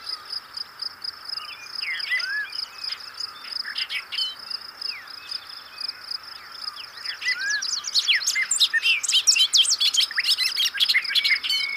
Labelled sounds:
Bobolink (Dolichonyx oryzivorus)